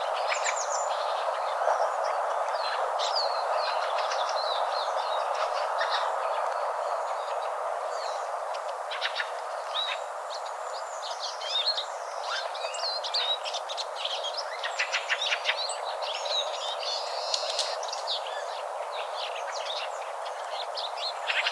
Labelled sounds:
Fieldfare (Turdus pilaris)
- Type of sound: song